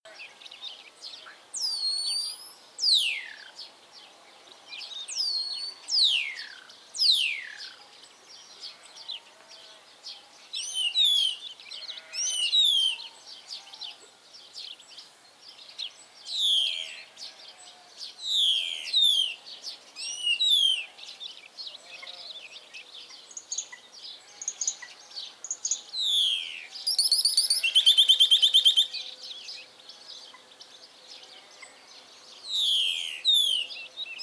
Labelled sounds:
Spotless Starling (Sturnus unicolor)
- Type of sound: song
- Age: adult
- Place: Tierra de Barros (near Hornachos), Badajoz, Extremadura, Spain
- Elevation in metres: 550
- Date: 2020-05-02 08:30